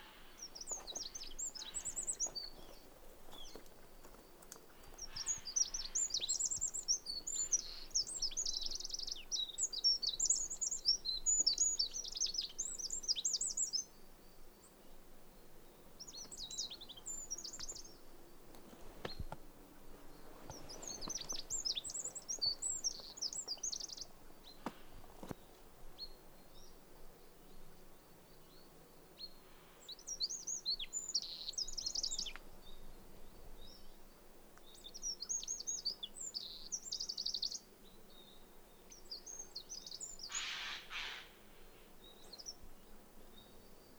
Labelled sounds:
Eurasian Wren (Troglodytes troglodytes)
- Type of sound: song